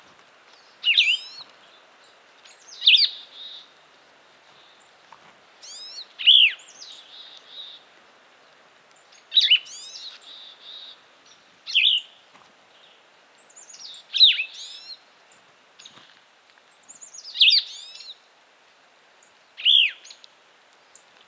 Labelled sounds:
Plumbeous Vireo (Vireo plumbeus)
- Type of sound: song
- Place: Boulder Mountain Park, Boulder, Colorado, USA, United States
- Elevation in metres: 1700
- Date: 2017-05-27 07:40